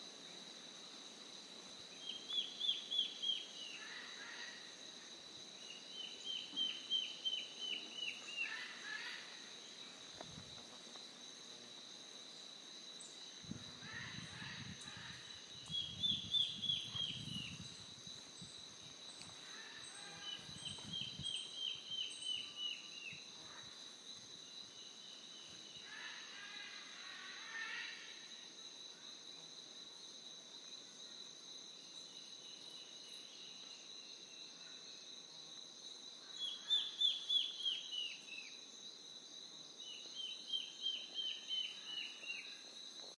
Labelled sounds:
Black-faced Antbird (Myrmoborus myotherinus)
- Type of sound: song
- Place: Tumupasa, Iturralde, Departamento Autónomo de La Paz, Bolivia
- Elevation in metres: 550
- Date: 2015-12-09 07:00